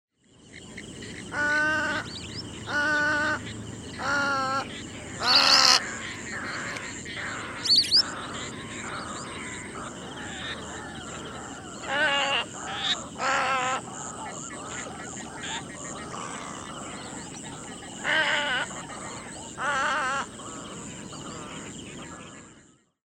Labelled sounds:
Little Egret (Egretta garzetta)
- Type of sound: call
- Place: Bundala Ramsar Wetland, Sri Lanka
- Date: 2016-03-27 5:45